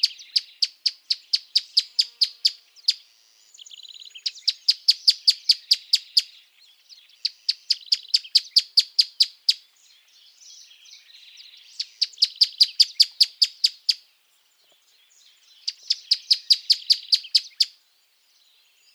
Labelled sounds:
Bolivian Earthcreeper (Tarphonomus harterti)
- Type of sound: song